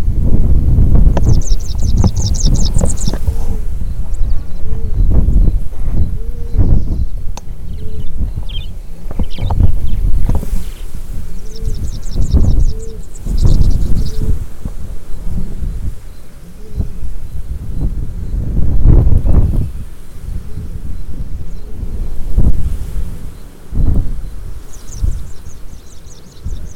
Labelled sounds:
Greater Yellow Finch (Sicalis auriventris)
- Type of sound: song